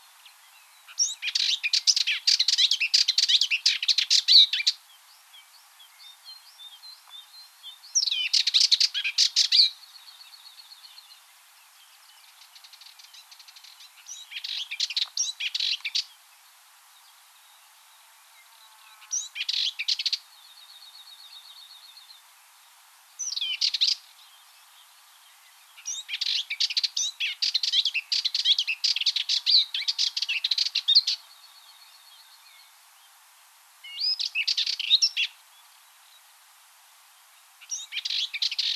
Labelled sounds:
Sardinian Warbler (Curruca melanocephala)
- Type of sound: song
- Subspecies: melanocephala
- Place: Arbus, Provincia del Medio Campidano, Sardegna, Italy
- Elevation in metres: 120
- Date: 2017-05-12 08:00